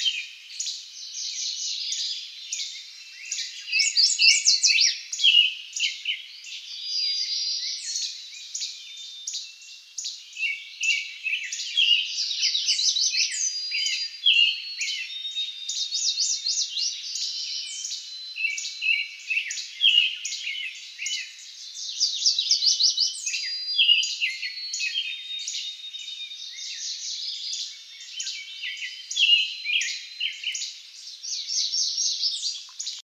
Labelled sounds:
American Yellow Warbler (Setophaga aestiva)
- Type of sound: song